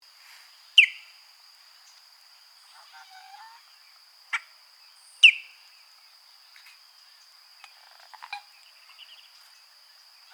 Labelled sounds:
Cuban Blackbird (Ptiloxena atroviolacea)
- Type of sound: call
- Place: La Turba, Cienaga de Zapata, Matanzas, Cuba
- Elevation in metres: 10
- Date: 2014-12-30 08:00
- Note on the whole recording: One bird close and several in background (only very faintly audible); close bird was seen calling perched up in tree. Time between calls and number of calls close together vary considerably through recording. Recording filtered to remove very low and very high frequency sounds